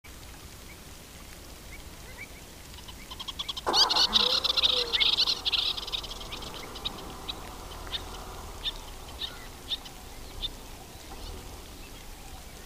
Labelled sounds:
Little Tern (Sternula albifrons)
- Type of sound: flight call
- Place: salinas de bonanza, sanlúcar de barrameda, cádiz, andalucía, Spain
- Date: 2016-06-18